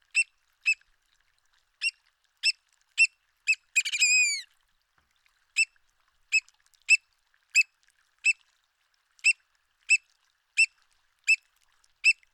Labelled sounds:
American Oystercatcher (Haematopus palliatus)
- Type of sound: alarm call